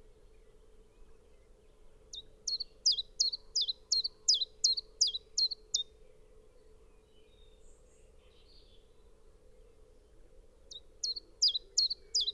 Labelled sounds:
Common Chiffchaff (Phylloscopus collybita)
- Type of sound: song